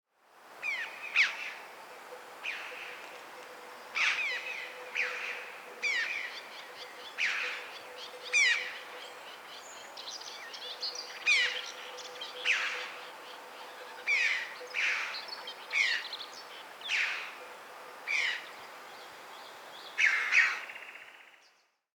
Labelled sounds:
Red-billed Chough (Pyrrhocorax pyrrhocorax)
- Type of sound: flight call
- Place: Darkesh, Maneh Va Samalqan, North Khorasan Province, Iran
- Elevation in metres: 1100
- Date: 2022-04-28 17:30